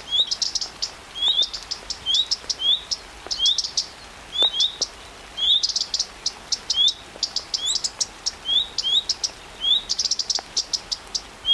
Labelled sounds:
Common Redstart (Phoenicurus phoenicurus)